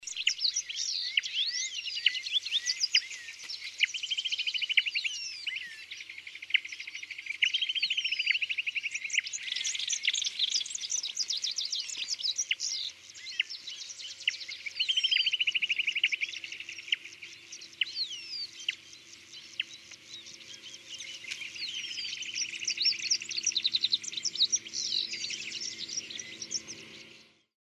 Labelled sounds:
White-bellied Canary (Crithagra dorsostriata)
- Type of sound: song
- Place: South of Yabello, Ethiopia
- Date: 2015-12-15 8:30